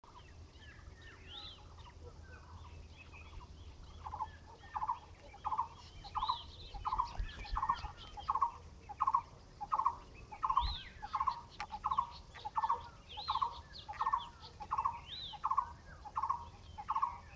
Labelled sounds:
Blue-throated Barbet (Psilopogon asiaticus)
- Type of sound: call, song
- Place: Shanti Stupa, Pokhara, Nepal
- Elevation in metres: 1200
- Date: 2017-04-09 06:15